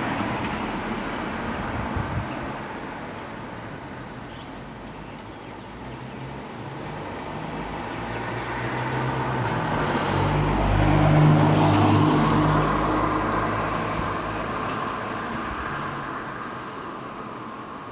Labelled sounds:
Common Myna (Acridotheres tristis)